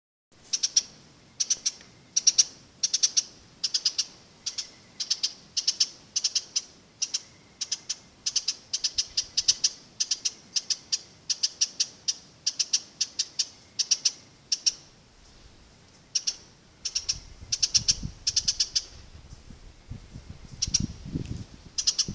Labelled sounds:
New Holland Honeyeater (Phylidonyris novaehollandiae)
- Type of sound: call
- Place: Youngs Siding, City of Albany, Western Australia, Australia
- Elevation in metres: 50
- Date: 2017-12-30 15:30